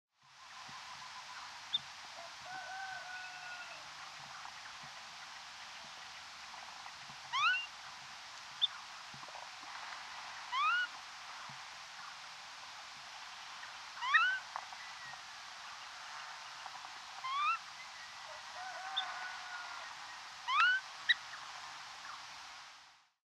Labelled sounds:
Salinas Monjita (Neoxolmis salinarum)
- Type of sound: call
- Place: San Jose de las Salinas, Córdoba, Argentina
- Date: 2013-10-25 07:00